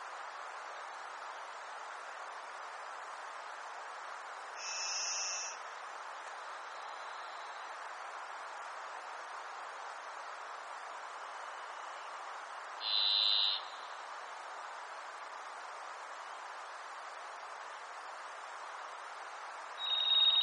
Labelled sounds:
Varied Thrush (Ixoreus naevius)
- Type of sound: song